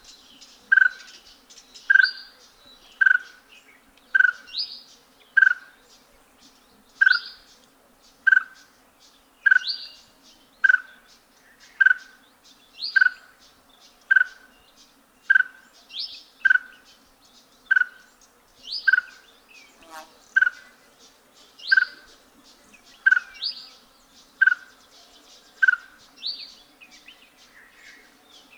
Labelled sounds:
Yellow-fronted Tinkerbird (Pogoniulus chrysoconus)
- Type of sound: song